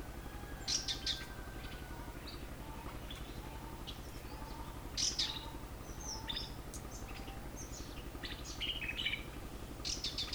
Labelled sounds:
Common Bulbul (Pycnonotus barbatus)